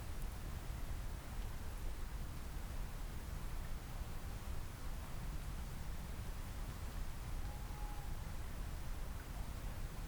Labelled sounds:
Tawny Owl (Strix aluco)
- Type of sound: song